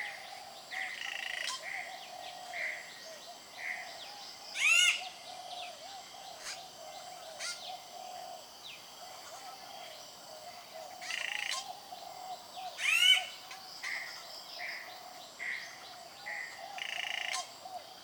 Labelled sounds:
Racket-tailed Treepie (Crypsirina temia)
- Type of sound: call